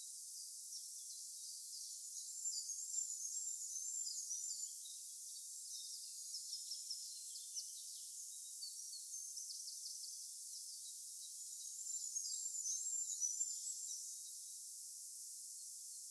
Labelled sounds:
Goldcrest (Regulus regulus)
- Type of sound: song